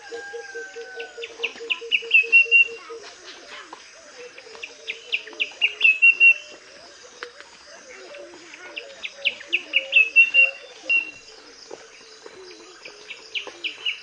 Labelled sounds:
Puvel's Illadopsis (Illadopsis puveli)
- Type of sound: song